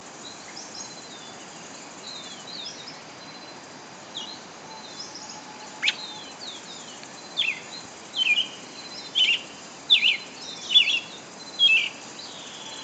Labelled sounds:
Black-billed Thrush (Turdus ignobilis)
- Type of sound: song
- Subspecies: debilis
- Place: Santa María, Boyacá, Colombia
- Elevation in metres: 750
- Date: 2016-05-20 05:45